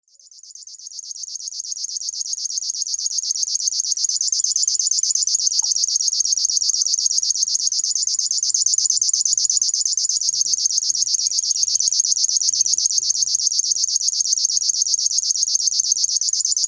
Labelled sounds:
River Warbler (Locustella fluviatilis)
- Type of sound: song
- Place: Lille Vildmose, Aalborg Municipality, North Denmark Region, Denmark
- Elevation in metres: 10
- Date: 2015-06-09 23:00
- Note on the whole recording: No filtering